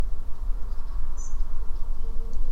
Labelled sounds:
Spotted Flycatcher (Muscicapa striata)
- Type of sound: nocturnal flight call
- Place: Rosslare Harbour, Wexford, County Wexford, Ireland
- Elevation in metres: 20
- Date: 2022-09-10 22:30